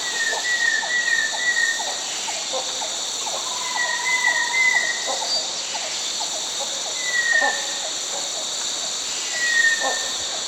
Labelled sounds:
Rufous-tailed Shama (Copsychus pyrropygus)
- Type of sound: song